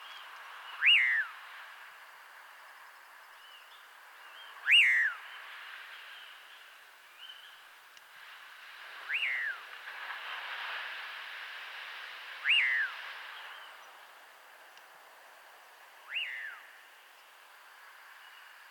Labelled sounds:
Pauraque (Nyctidromus albicollis)
- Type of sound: song
- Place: Bajos de Chila, San Pedro Mixtepec, Oaxaca, Mexico
- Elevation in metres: 10
- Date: 2021-02-16 06:30